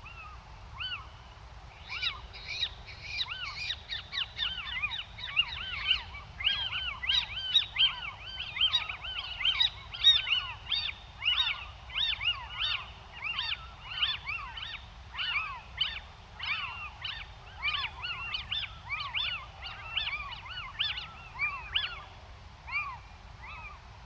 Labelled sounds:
Little Owl (Athene noctua)
- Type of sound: call